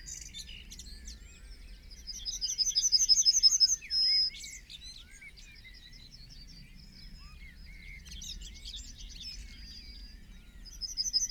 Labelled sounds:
Yellowhammer (Emberiza citrinella)
- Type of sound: song